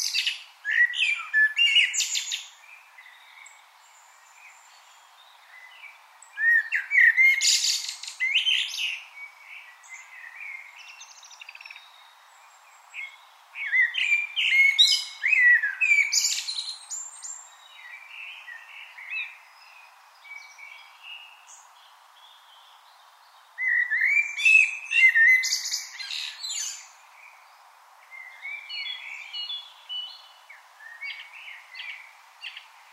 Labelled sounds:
Common Blackbird (Turdus merula)
- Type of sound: song